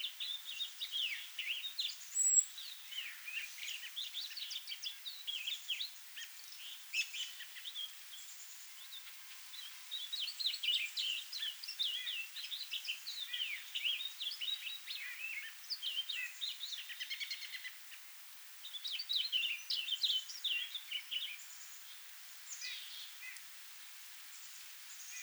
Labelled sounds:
Purple Finch (Haemorhous purpureus)